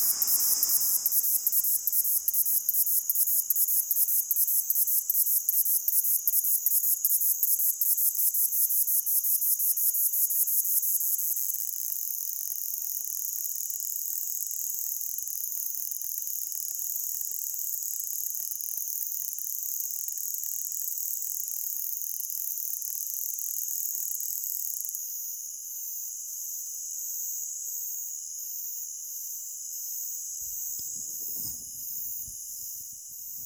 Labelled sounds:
Pacific Ducetia (Ducetia japonica)
- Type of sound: calling song